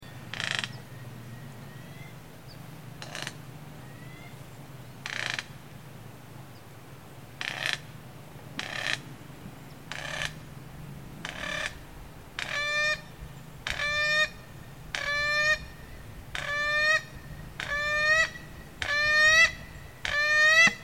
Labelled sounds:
Black-billed Mountain Toucan (Andigena nigrirostris)
- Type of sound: song
- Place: Santa Rosa de Cabal, Risaralda, Colombia
- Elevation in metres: 3100
- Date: 2017-02-05 09:00